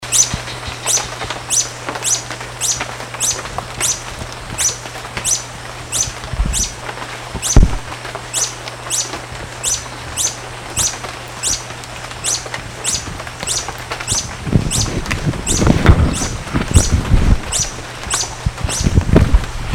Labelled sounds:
Long-billed Hermit (Phaethornis longirostris)